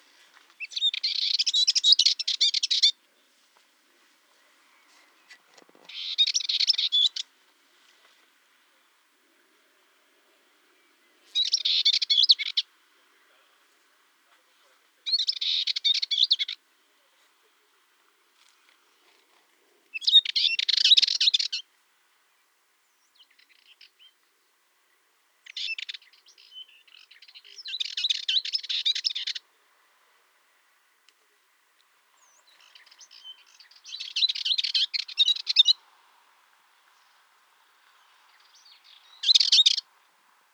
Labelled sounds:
Dartford Warbler (Curruca undata)
- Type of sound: song
- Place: Rogliano, Haute-Corse, Corse, France
- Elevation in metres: 0
- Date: 2019-04-13 07:00